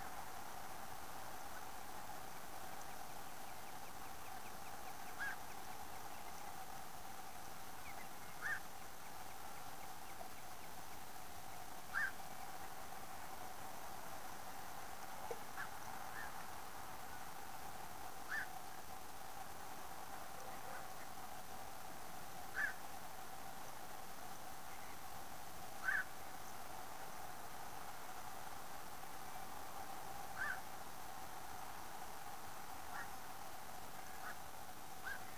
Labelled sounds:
Black-crowned Night Heron (Nycticorax nycticorax)